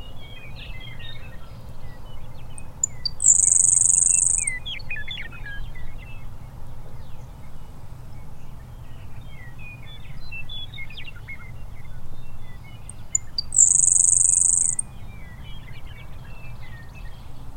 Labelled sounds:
Grasshopper Sparrow (Ammodramus savannarum)
- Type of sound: song